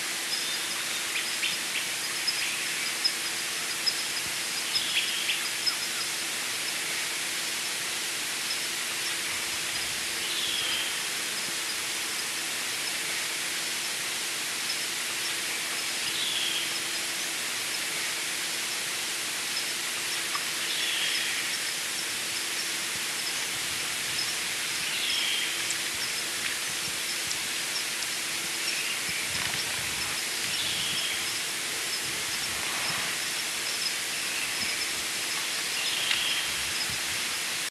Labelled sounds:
Outcrop Sabrewing (Campylopterus calcirupicola)
- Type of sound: song